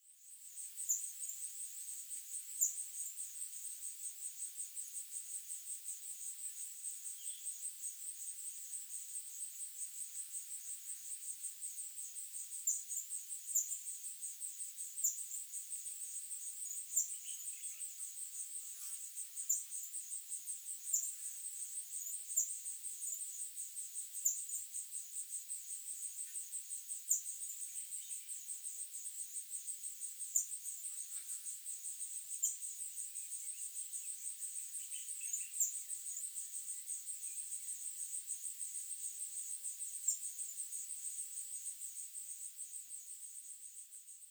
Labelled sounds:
African Pygmy Kingfisher (Ispidina picta)
- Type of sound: call
- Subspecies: picta
- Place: Forêt de Sangako, Toubacouta, Senegal
- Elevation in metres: 20
- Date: 2017-06-19 08:00
- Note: Alarm call? I flushed this bird near a potential breeding site in the forest, after which it remained in a tree while calling regularly